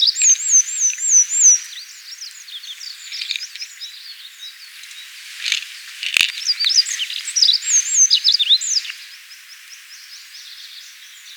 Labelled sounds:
Olive-backed Pipit (Anthus hodgsoni)
- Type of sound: song
- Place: Baikal Ringing Station, Tankhoy, Irkutsk, Russian Federation
- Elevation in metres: 440
- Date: 2018-05-18 08:04